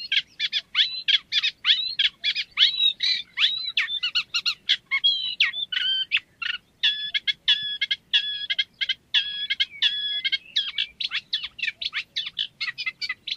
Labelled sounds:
Eurasian Reed Warbler (Acrocephalus scirpaceus)
- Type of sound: song